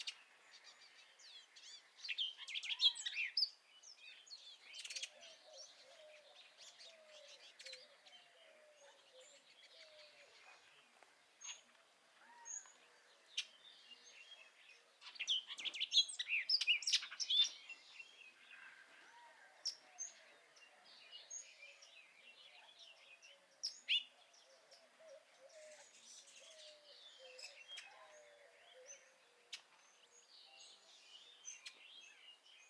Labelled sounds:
Hooded Oriole (Icterus cucullatus)
- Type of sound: song